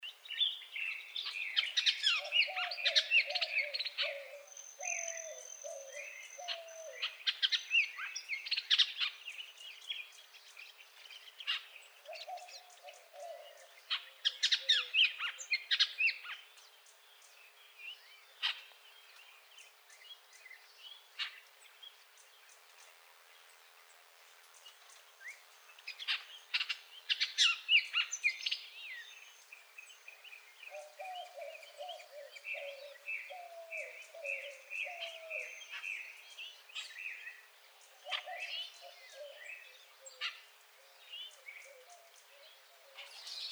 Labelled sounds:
Bullock's Oriole (Icterus bullockii)
- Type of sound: call, song
- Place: Portal, Arizona, United States
- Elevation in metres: 1400
- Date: 2013-05-07 06:38
- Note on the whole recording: adult male singing from under crown of elm tree